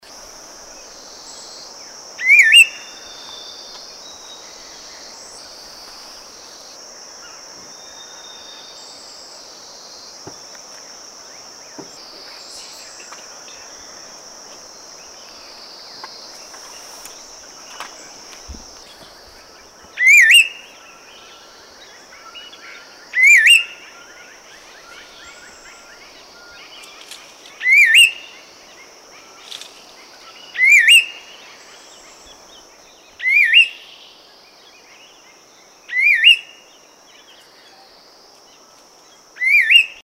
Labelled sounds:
Chestnut-crowned Laughingthrush (Trochalopteron erythrocephalum)
- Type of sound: song
- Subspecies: nigrimentum
- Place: Zhemgang, Bhutan
- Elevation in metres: 1900
- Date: 2012-11-10 14:30
- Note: A skulking bird sticking to heavy understory of a large Rhododendron